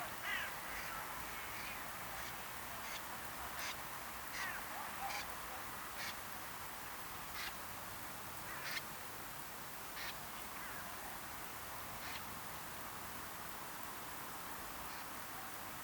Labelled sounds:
Common Snipe (Gallinago gallinago)
- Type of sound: flight call, nocturnal flight call
- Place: Gif-sur-Yvette, Essonne, Île-de-France, France
- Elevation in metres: 60
- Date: 2020-12-06 17:30